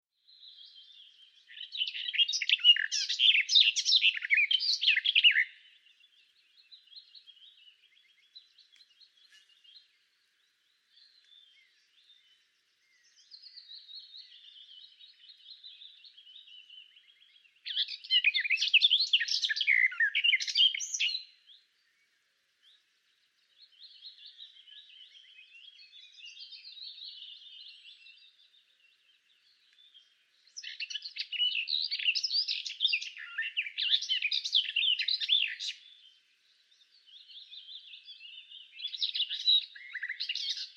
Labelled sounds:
Garden Warbler (Sylvia borin)
- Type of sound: song
- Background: (Achtergrond: Fitis)
- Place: Fochteloerveen, Friesland, Netherlands
- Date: 2008-05-12 09:20